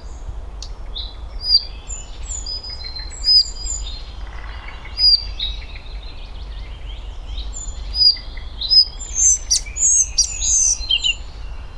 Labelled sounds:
Collared Flycatcher (Ficedula albicollis)